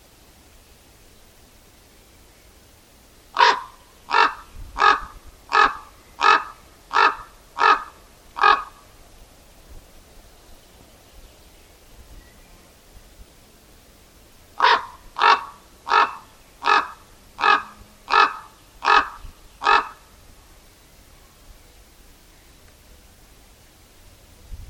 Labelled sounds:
Northern Raven (Corvus corax)
- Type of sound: call